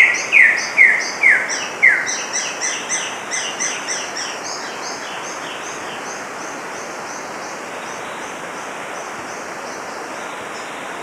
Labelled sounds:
Olive Tanager (Chlorothraupis frenata)